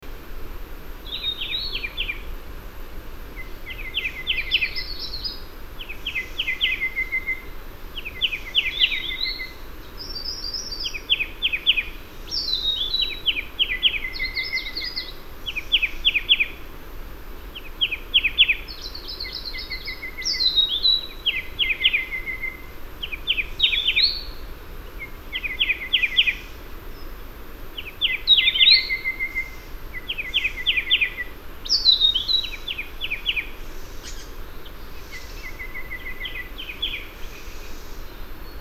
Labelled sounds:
Blyth's Shrike-babbler (Pteruthius aeralatus)
- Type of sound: song
- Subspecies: ricketti
- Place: forest at summit of Bach Ma National Park, Vietnam
- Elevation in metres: 1300
- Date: 2017-02-16 06:59